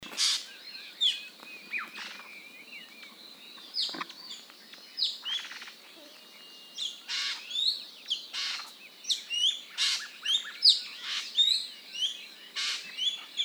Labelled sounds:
Hair-crested Drongo (Dicrurus hottentottus)
- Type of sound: song
- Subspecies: brevirostris
- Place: Dongzhai Nature Reserve (disused road through forest), Henan Province, China
- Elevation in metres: 280
- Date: 2014-06-16 05:14